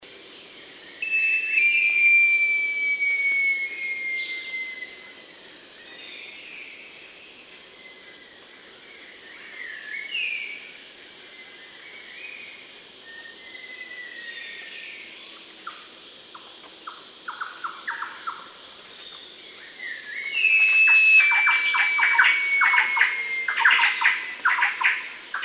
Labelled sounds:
Great Jacamar (Jacamerops aureus)
- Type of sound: song
- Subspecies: ridgwayi
- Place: Serra dos Carajás. Grota Funda road, Brazil
- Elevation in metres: 240
- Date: 2005-10-28 07:25
- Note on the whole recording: Terra firme forest. High in emergent. After playback